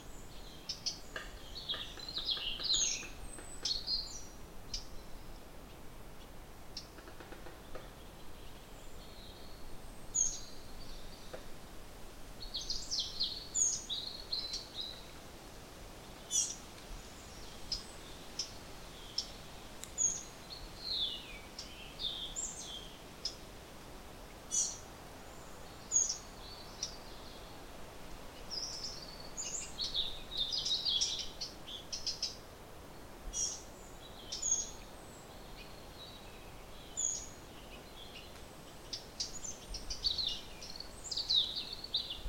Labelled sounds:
Eurasian Blackcap (Sylvia atricapilla)
- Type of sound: call
- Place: Gmina Fredropol, przemyski, Województwo podkarpackie, Poland
- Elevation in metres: 500
- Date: 2017-06-24 10:00